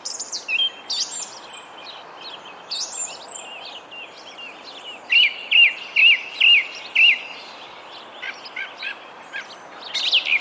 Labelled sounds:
Song Thrush (Turdus philomelos)
- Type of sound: song